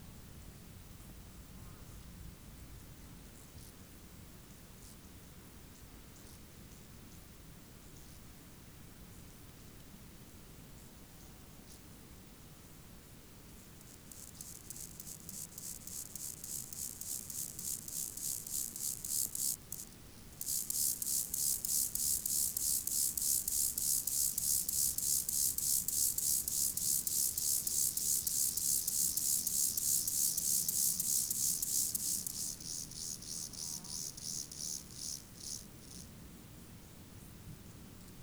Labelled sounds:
Chorthippus mollis
- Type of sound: calling song